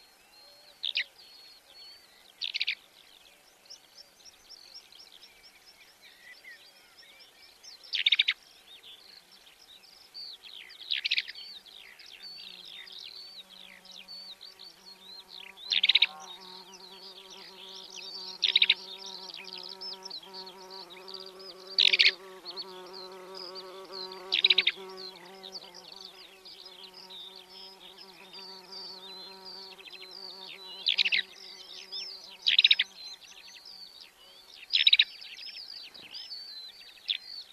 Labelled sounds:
Eurasian Skylark (Alauda arvensis)